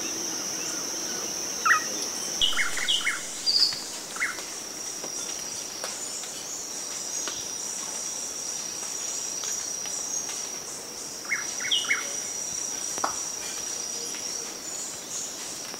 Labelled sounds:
Buff-breasted Wren (Cantorchilus leucotis)
- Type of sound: call